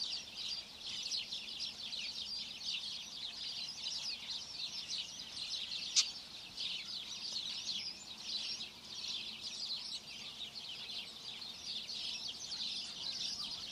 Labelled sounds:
Spanish Sparrow (Passer hispaniolensis)